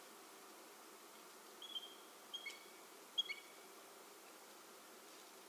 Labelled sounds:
Little Grebe (Tachybaptus ruficollis)
- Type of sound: nocturnal flight call
- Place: Coulaines, Sarthe, Pays de la Loire, France
- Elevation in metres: 50
- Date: 2021-03-20 23:00